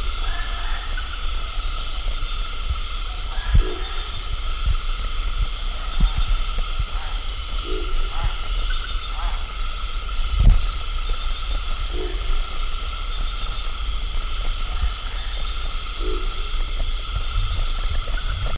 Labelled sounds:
Crested Owl (Lophostrix cristata)
- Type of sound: call